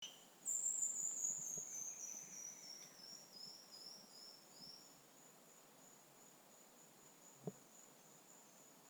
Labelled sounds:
Hook-billed Hermit (Glaucis dohrnii)
- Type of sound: song
- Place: Sucupira - Santa Cruz Cabrália, Bahia, Brazil
- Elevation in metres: 80
- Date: 2013-10-16 07:00
- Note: FCF01052 - Fonoteca Casa da Floresta